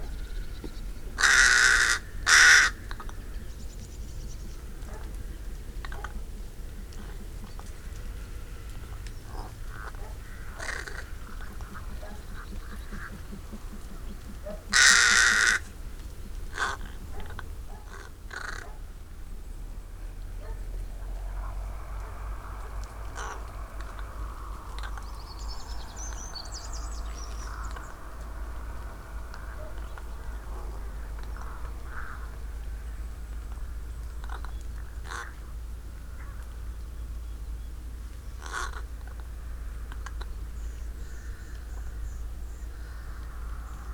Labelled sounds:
Rook (Corvus frugilegus)
- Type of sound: call
- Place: Ryedale District (near West Lutton), North Yorkshire, England, United Kingdom
- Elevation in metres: 110
- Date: 2011-09-18 08:20
- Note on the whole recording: Rook calls ... not filtered ... parabolic ... talking to itself ..?